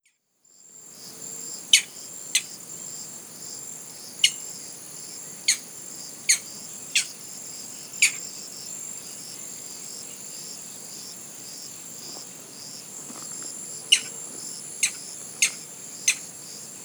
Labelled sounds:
Striated Heron (Butorides striata)
- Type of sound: alarm call
- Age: adult
- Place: Inajá, State of Paraná, Brazil
- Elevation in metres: 280
- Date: 2022-12-16 17:00
- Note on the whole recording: Apesar da proximidade, não utilizei playback, havia outros exemplares da espécie ao redor interagindo